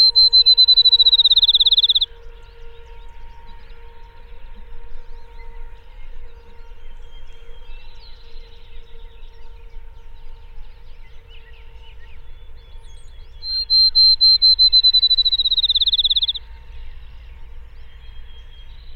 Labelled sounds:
Field Sparrow (Spizella pusilla)
- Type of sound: song